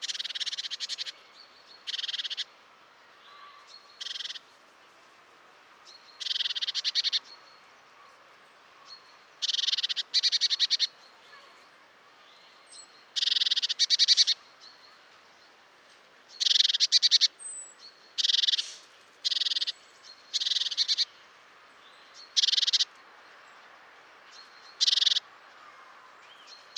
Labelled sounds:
Great Tit (Parus major)
- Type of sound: call
- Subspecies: major
- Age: adult
- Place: Jardin des Plantes (near Paris), Arrondissement de Paris, Île-de-France, France
- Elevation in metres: 30
- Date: 2020-01-05 10:00
- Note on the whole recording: Bird foraging in shrubs. Background: public park noises Equipment: Dodotronic HiSound -Stéréo (AOM5024L) parabola + Olympus LS-12 Edits: -6dB high-pass filter at 1000Hz